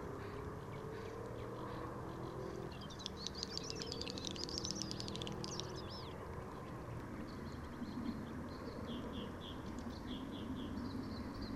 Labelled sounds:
Great Snipe (Gallinago media)
- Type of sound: song